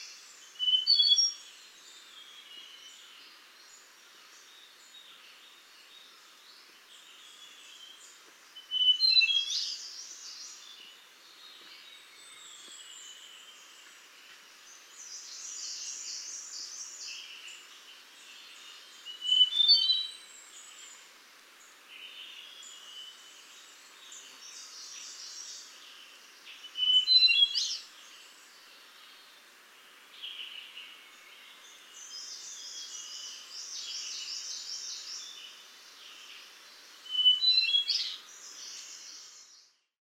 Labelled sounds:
White-tailed Robin (Myiomela leucura)
- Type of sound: song